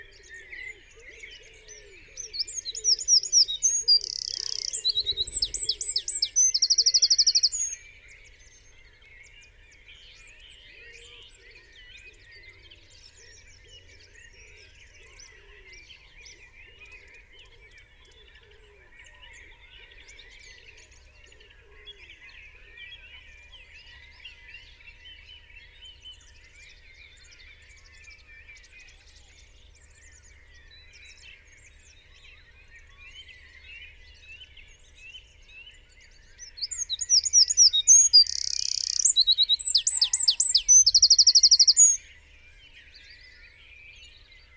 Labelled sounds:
Eurasian Wren (Troglodytes troglodytes)
- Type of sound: song
- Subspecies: troglodytes
- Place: Great Britain (near Helperthorpe), North Yorkshire, England, United Kingdom
- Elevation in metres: 80
- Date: 2019-03-23 05:32
- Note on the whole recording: Wren song ... not filtered ... lavalier mics clipped to hedgerow ... background noise ... taken from extended recording